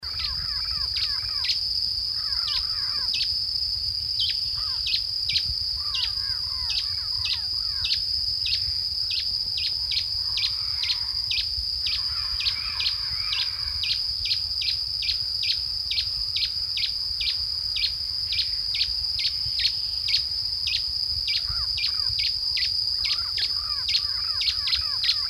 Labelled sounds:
Sooty-fronted Spinetail (Synallaxis frontalis)
- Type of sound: call
- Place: Salta: Pacha K'Anchay, entrance road to PN El Rey, Argentina
- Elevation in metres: 830
- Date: 2019-01-27 07:58
- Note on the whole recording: Apparently from canopy of tall trees. Apparently not, as it has now been identified as a Synallaxis